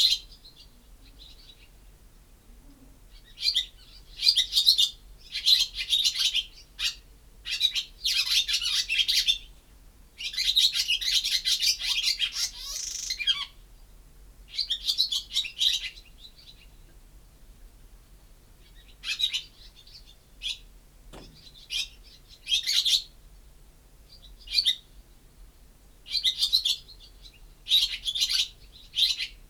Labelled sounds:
Barn Swallow (Hirundo rustica)
- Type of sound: call